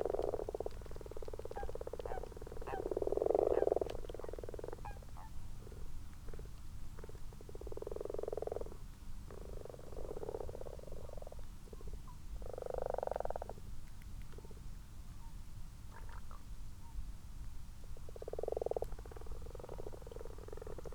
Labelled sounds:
Common Frog (Rana temporaria)
- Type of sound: advertisement call